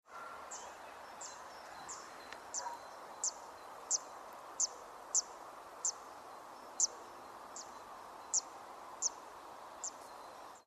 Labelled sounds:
Zitting Cisticola (Cisticola juncidis)
- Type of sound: flight call
- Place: Sete Fontes, São Victor (near Braga) Braga, Portugal
- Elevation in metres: 220
- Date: 2019-05-16 15:51